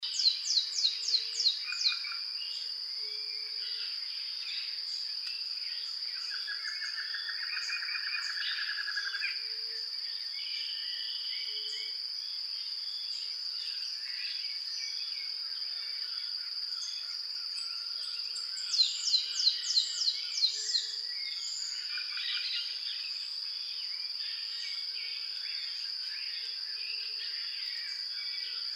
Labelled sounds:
Prevost's Ground Sparrow (Melozone biarcuata)
- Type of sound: song
- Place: Paval, Chiapas, Mexico
- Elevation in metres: 500
- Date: 2015-03-29 06:57
- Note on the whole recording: not seen vocalizing; the species was seen nearby; sounds like a Melozone and not unlike several XC recordings, but ??